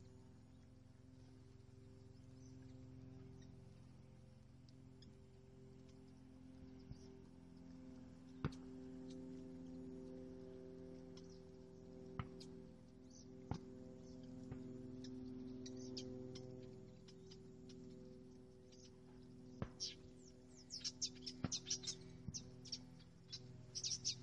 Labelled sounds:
Black-headed Weaver (Ploceus melanocephalus)